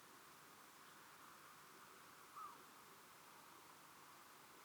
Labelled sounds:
Eurasian Bittern (Botaurus stellaris)
- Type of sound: flight call, nocturnal flight call
- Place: Oldenburg, Niedersachsen, Germany
- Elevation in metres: 10
- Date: 2021-04-20 00:56